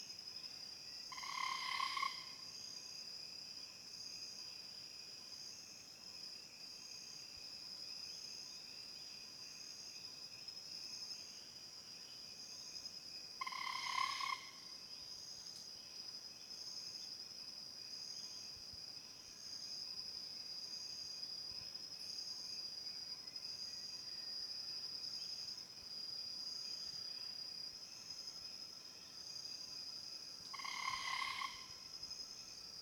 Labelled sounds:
Rufous-sided Broadbill (Smithornis rufolateralis)
- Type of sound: call
- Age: adult
- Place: Djomo, Bayanga, Sangha-Mbare, Central African Republic
- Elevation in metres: 380
- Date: 2021-01-23 09:30